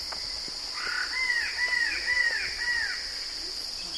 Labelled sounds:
Standardwing (Semioptera wallacii)
- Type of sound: song
- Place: Buli Road, East Halmahera, North Maluku, Indonesia
- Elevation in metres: 550
- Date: 2014-09-20 09:00